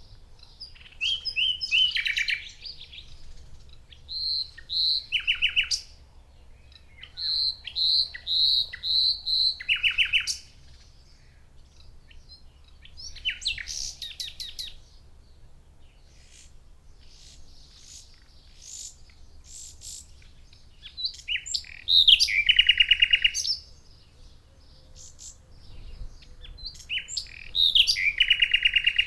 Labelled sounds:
Common Nightingale (Luscinia megarhynchos)
- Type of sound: song